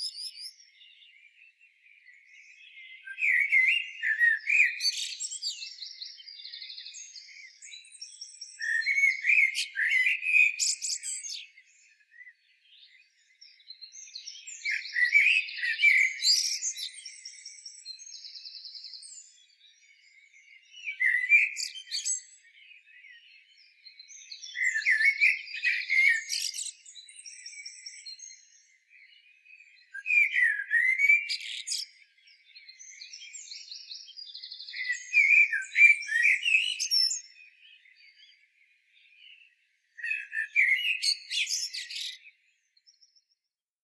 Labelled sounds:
Common Blackbird (Turdus merula)
- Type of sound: song